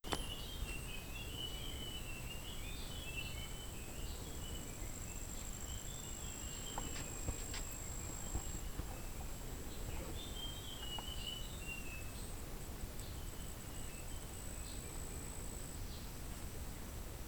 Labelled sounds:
Puff-throated Babbler (Pellorneum ruficeps)
- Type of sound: call
- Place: Sla Kram (near Krong Siem Reap), Siem Reap, Siem Reap Province, Cambodia
- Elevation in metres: 20
- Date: 2023-02-10 07:00
- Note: Calling near the blind but did not come in